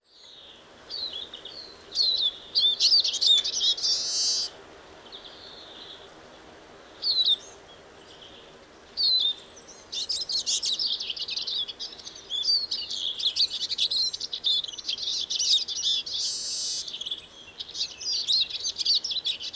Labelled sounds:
Eurasian Siskin (Spinus spinus)
- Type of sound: song
- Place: Skogsmatningen, Sweden
- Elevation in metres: 20
- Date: 2024-02-04 07:55
- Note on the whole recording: On a feeding station in the forest